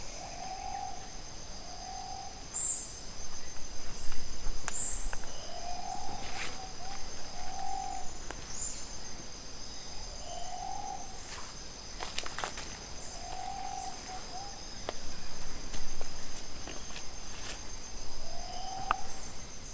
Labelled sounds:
White-ruffed Manakin (Corapipo altera)
- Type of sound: call
- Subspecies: altera
- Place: El Copal Reserve, Costa Rica
- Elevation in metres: 1000
- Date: 2020-03-12 10:00